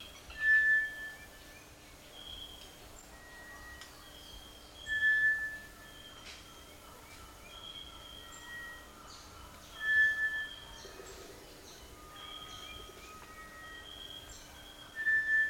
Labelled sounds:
Cinereous Tinamou (Crypturellus cinereus)
- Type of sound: song
- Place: PNN Chiribiquete, Solano, Caquetá, Colombia
- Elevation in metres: 350
- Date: 2001-02-01